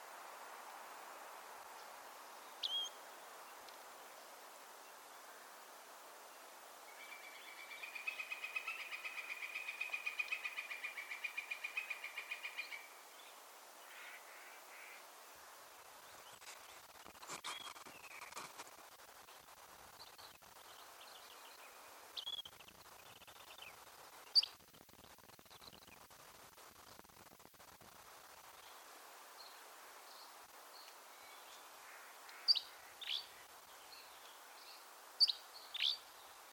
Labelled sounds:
American Dusky Flycatcher (Empidonax oberholseri)